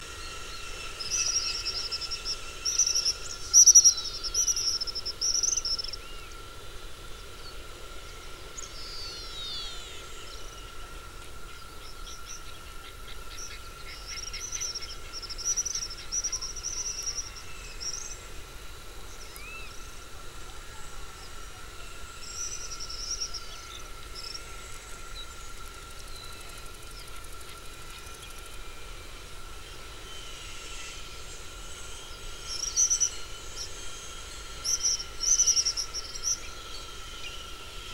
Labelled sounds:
Tropical Kingbird (Tyrannus melancholicus)
- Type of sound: call
- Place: Quilombo Park Hotel, Alagoas, Brazil
- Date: 2004-02-02 10:00
- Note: ID certainty 100%. (Archiv. tape 305 side B track 22 seq. D)